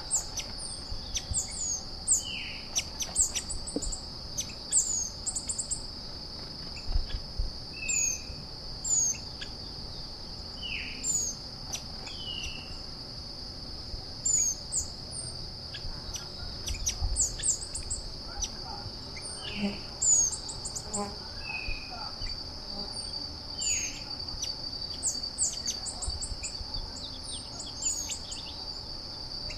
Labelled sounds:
Burnished-buff Tanager (Stilpnia cayana)